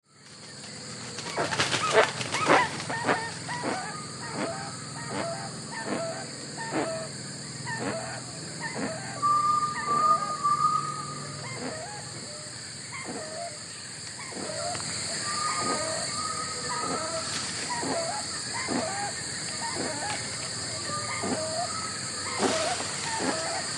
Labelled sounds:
Spix's Guan (Penelope jacquacu)
- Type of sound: agitated alarm calls
- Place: Explorer's Inn, Tambopata, Peru
- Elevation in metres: 100
- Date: 2006-04-02 09:00